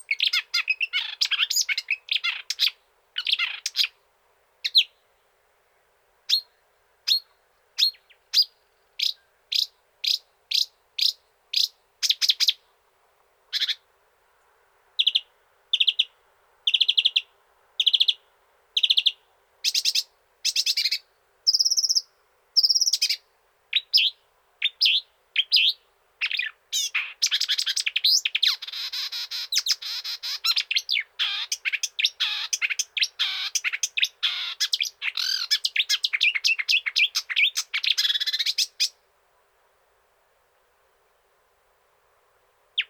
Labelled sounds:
Marsh Warbler (Acrocephalus palustris)
- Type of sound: song